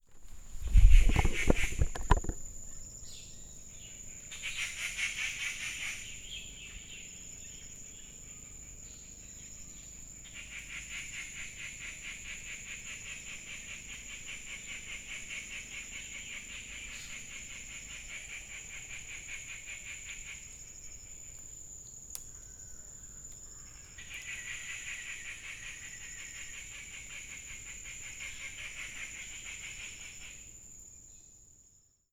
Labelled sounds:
Rufous Treepie (Dendrocitta vagabunda)
- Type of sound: call
- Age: adult
- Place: Yanam, East Godavari, Andhra Pradesh, India
- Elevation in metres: 10
- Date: 2020-02-25 09:00
- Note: Mangrove forest. A group of birds caliing in the tree canopy